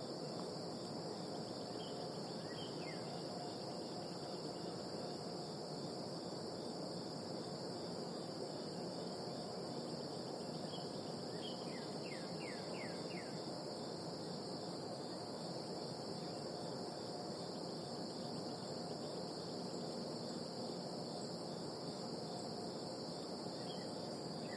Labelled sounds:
Northern Cardinal (Cardinalis cardinalis)